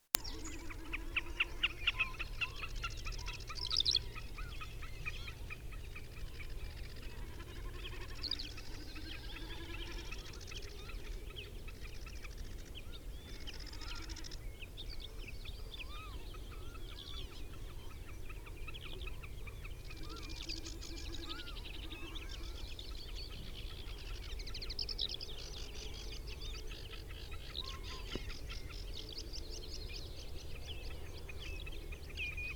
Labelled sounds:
Common Snipe (Gallinago gallinago)
- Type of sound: call, song
- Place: Argyll and Bute, Scotland, United Kingdom
- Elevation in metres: 0
- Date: 2018-05-23 06:48
- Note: Snipe drumming ... call ... not filtered ... parabolic ... background noise